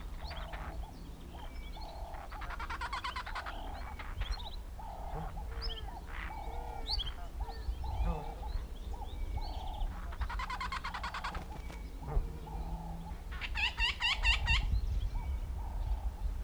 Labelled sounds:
Red-throated Wryneck (Jynx ruficollis)
- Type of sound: song